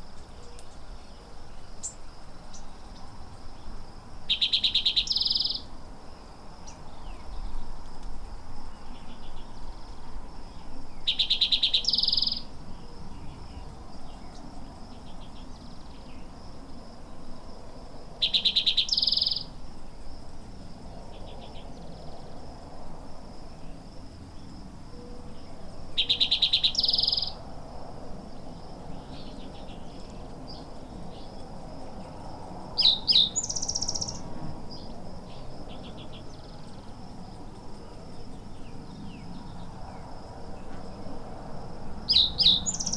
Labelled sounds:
Spotted Towhee (Pipilo maculatus)
- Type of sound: song